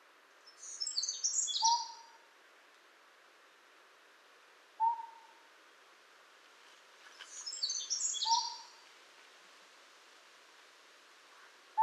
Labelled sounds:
Blue-throated Motmot (Aspatha gularis)
- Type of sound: call